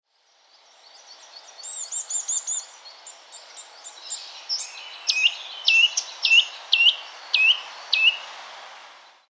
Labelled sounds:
Eurasian Nuthatch (Sitta europaea)
- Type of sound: call
- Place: Pedralba, Portor, A Baña, A Coruña, Galicia, Spain
- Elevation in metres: 260
- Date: 2022-03-26 11:00